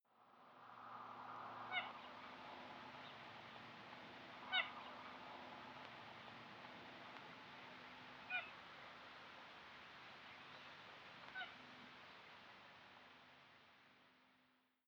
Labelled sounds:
Red-knobbed Coot (Fulica cristata)
- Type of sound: flight call
- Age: juvenile
- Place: Área Metropolitana de Sevilla (near Isla Mayor), Sevilla, Andalucía, Spain
- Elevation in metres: 0
- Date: 2018-08-07 07:37